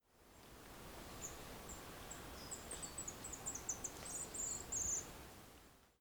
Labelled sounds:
Short-toed Treecreeper (Certhia brachydactyla)
- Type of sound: call
- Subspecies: mauritanica
- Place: Ain Soltane, Ghardimaou, Jendouba, Tunisia
- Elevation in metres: 900
- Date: 2015-11-13 09:05